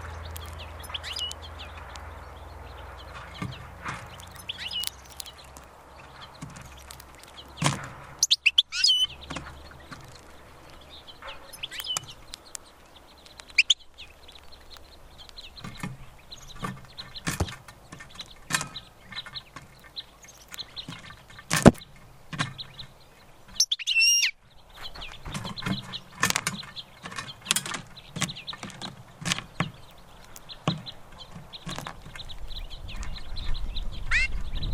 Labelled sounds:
European Goldfinch (Carduelis carduelis)